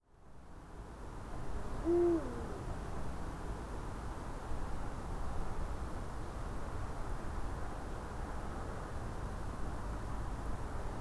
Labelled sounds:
Eurasian Eagle-Owl (Bubo bubo)
- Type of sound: song
- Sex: male
- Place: Naturpark Stromberg-Heuchelberg, Baden-Württemberg, Germany
- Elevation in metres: 420
- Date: 2016-11-25
- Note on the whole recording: Mixed forest, late dusk. Not exact location due to conservation. Same bird as XC344565 and XC344566